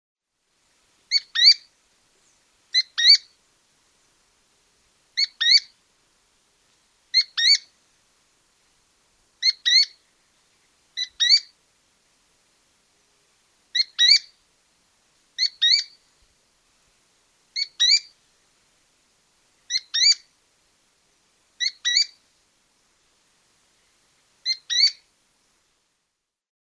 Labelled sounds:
Azara's Spinetail (Synallaxis azarae)
- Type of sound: Song
- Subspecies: superciliosa
- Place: Serrania de Acambuco (Finca Falcon), Tartagal, Salta, Argentina